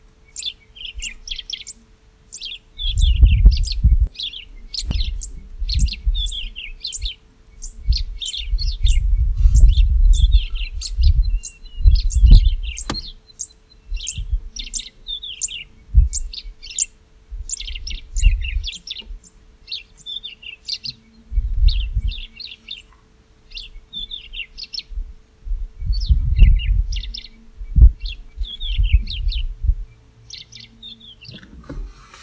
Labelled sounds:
Melodious Lark (Mirafra cheniana)
- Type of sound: song
- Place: KwaMhlanga, Nkangala, Mpumalanga, South Africa
- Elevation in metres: 1300
- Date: 2016-12-18 13:55